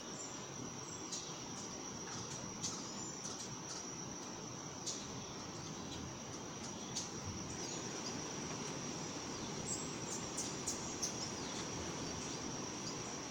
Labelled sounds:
Golden-hooded Tanager (Stilpnia larvata)
- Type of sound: song